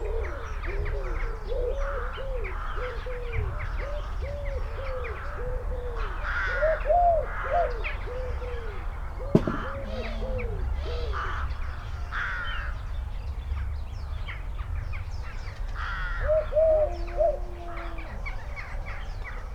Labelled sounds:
Eurasian Collared Dove (Streptopelia decaocto)
- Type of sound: call, song
- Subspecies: decaocto
- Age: adult
- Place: Ryedale District, (near Helperthorpe), North Yorkshire, England, United Kingdom
- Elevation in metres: 80
- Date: 2020-01-10 08:13
- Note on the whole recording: Collared dove song soundscape ... SASS ... not filtered ... background noise